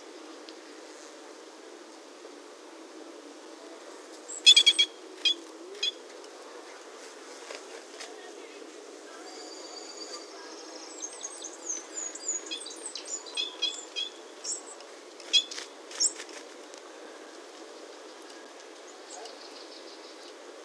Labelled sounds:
Corsican Finch (Carduelis corsicana)